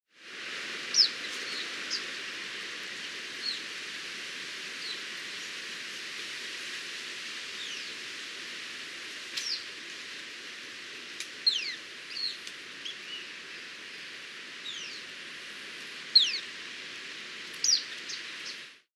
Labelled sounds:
Dot-winged Antwren (Microrhopias quixensis)
- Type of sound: call
- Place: Carara NP area, Puntarenas, Costa Rica
- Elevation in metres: 10
- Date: 2010-03-23 09:45